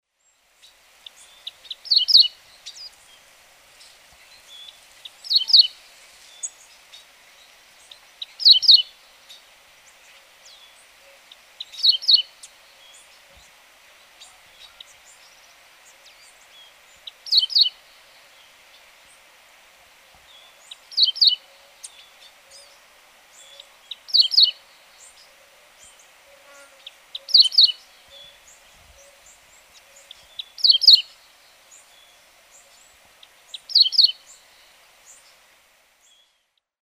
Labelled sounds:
Wedge-tailed Grass Finch (Emberizoides herbicola)
- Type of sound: song
- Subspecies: sphenurus
- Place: Macouria, Cayenne, French Guiana
- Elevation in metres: 30
- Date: 2014-12-31 8:44